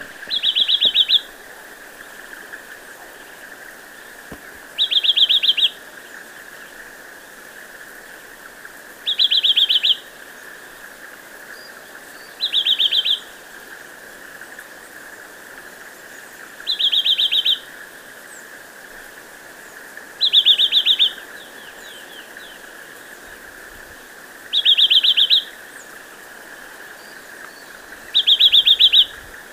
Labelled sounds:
Jamaican Vireo (Vireo modestus)
- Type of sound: song
- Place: Silver Hill Gap, St. Andrew, Jamaica
- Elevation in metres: 1050
- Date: 2010-04-14 05:53